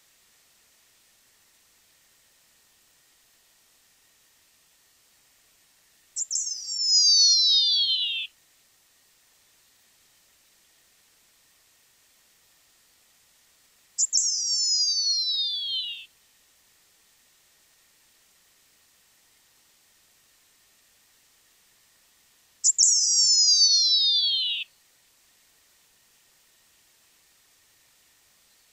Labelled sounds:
Yellowish Pipit (Anthus lutescens)
- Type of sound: Song (display in flight)